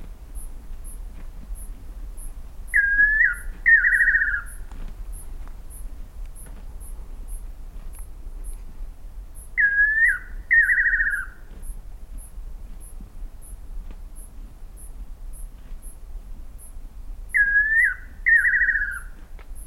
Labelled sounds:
Black-shouldered Nightjar (Caprimulgus nigriscapularis)
- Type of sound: song